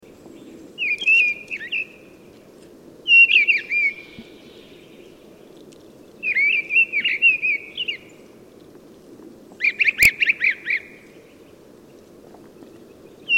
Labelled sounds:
Mistle Thrush (Turdus viscivorus)
- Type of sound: song
- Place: Allevard, Isère, Auvergne-Rhône-Alpes, France
- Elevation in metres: 1100
- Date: 2019-03-23 13:30